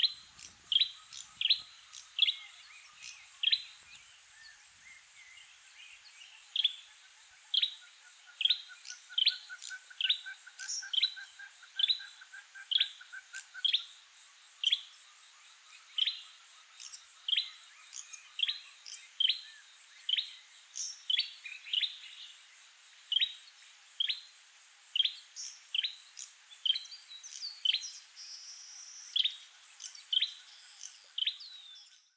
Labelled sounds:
Singing Cisticola (Cisticola cantans)
- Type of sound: song